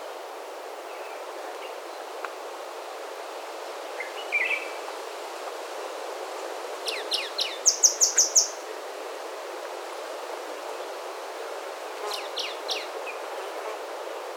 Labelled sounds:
Mauritius Fody (Foudia rubra)